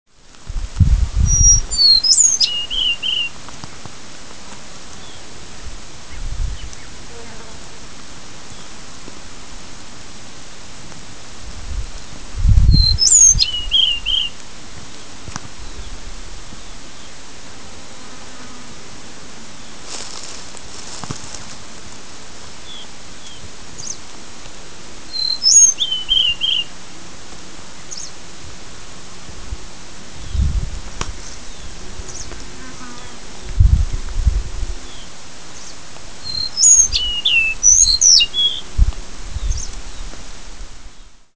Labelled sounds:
White-bellied Blue Robin (Sholicola albiventris)
- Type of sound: song
- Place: Munnar, Kerala, India
- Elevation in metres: 1500
- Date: 2012-12-10 08:08